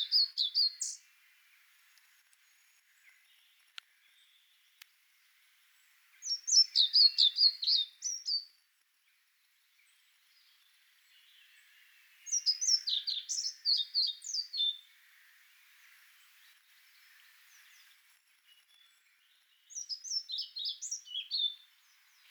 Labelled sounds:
European Pied Flycatcher (Ficedula hypoleuca)
- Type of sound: song